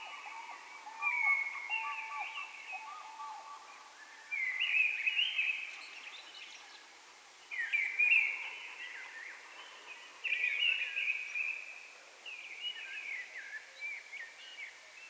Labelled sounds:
Mistle Thrush (Turdus viscivorus)
- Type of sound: song